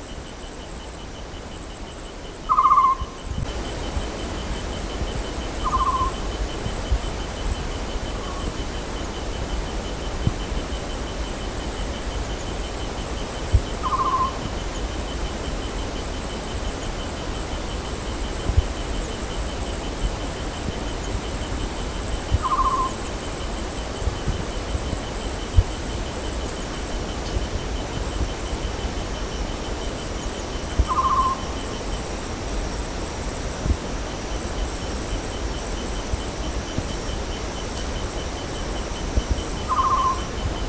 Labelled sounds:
African Scops Owl (Otus senegalensis)
- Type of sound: song